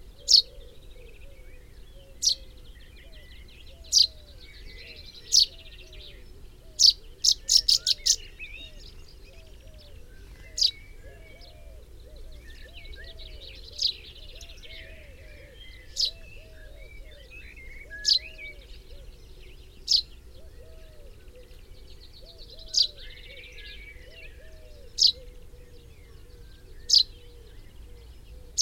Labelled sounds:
Common Chaffinch (Fringilla coelebs)